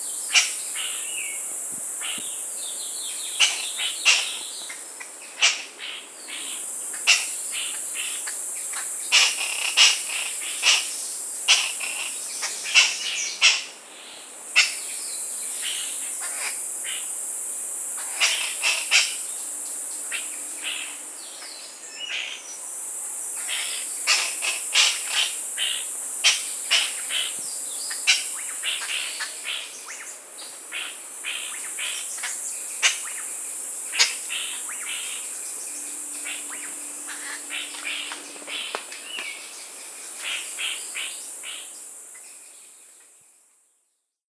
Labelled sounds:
White-throated Mountain Babbler (Turdoides gilberti)
- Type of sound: call